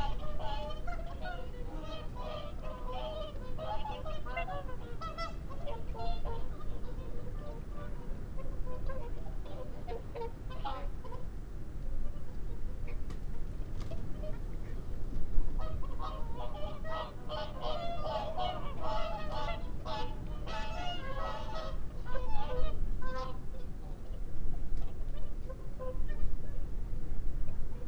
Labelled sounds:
Whooper Swan (Cygnus cygnus)